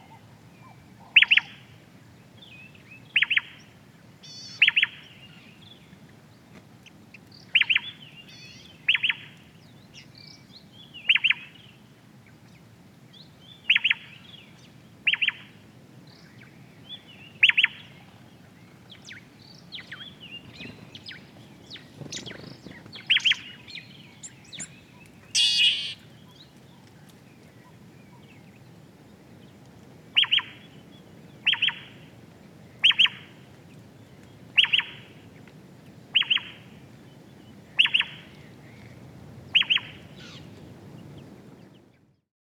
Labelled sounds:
Crimson-breasted Shrike (Laniarius atrococcineus)
- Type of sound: song